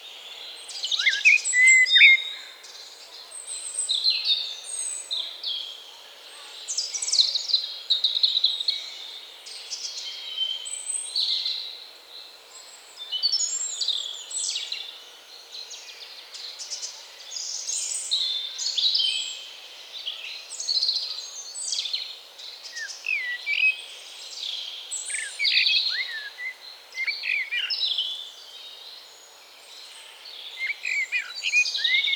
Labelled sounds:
Common Blackbird (Turdus merula)
- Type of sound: subsong
- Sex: male
- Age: adult
- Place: Hesse (near Bad Vilbel), Darmstadt, Hessen, Germany
- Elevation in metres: 150
- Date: 2021-03-23 11:00